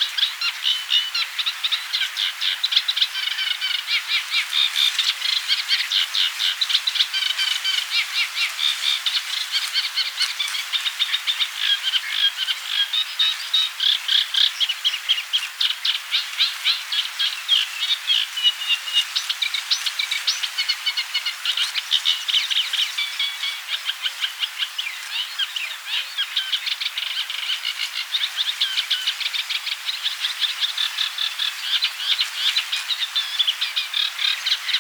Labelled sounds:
Eurasian Reed Warbler (Acrocephalus scirpaceus)
- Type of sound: song